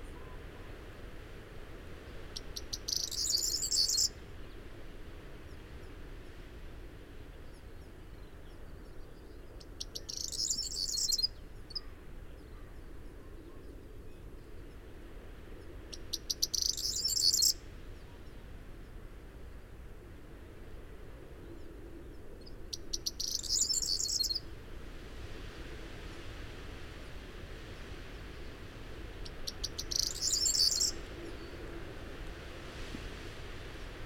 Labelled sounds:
Corn Bunting (Emberiza calandra)
- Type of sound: song